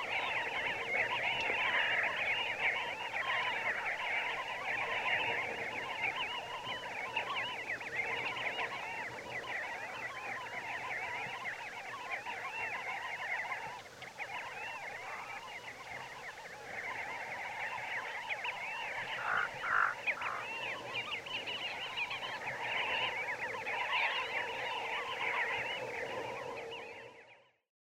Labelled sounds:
Namaqua Sandgrouse (Pterocles namaqua)
- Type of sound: call